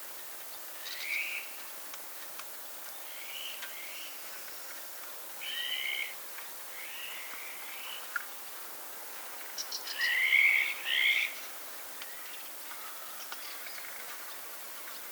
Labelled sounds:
Iberian Magpie (Cyanopica cooki)
- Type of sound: call